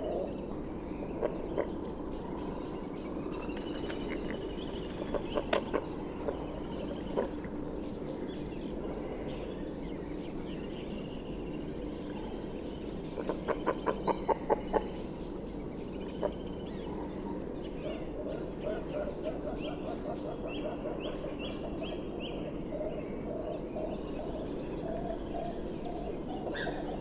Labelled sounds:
Great Cormorant (Phalacrocorax carbo)
- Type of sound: call